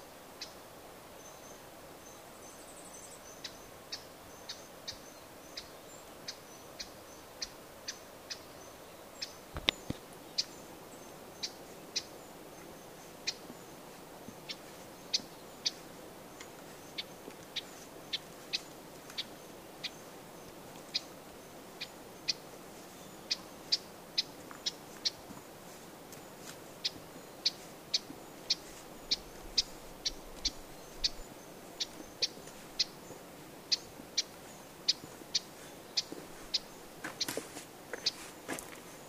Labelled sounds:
Taiwan Bush Warbler (Locustella alishanensis)
- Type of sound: call